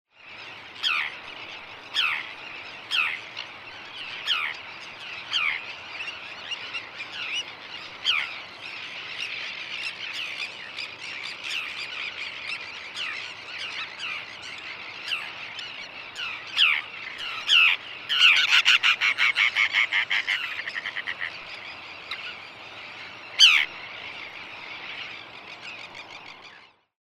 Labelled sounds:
Forster's Tern (Sterna forsteri)
- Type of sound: display flight
- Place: Bolsa Chica Ecological Preserve, Huntington Beach, Orange County, California, United States
- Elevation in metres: 0
- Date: 2015-04-09 09:52
- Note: pair in tandem display flight, near tern colonies and many calling Elegant Terns and Forster's Terns in background